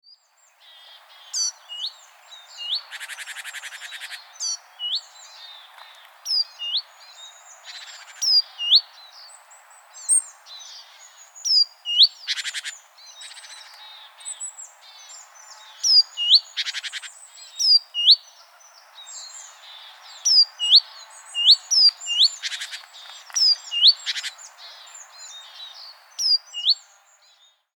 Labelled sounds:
Great Tit (Parus major)
- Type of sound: call
- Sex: male
- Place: Gmina Lipowiec Kościelny, Mława County, Masovian Voivodeship, Poland
- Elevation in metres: 160
- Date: 2014-03-06 09:30
- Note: Preying bird. Habitat: coniferous forest